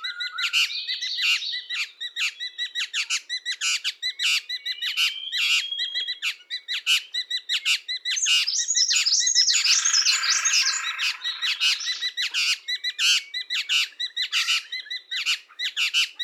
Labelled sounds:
Chinese Babax (Pterorhinus lanceolatus)
- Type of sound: call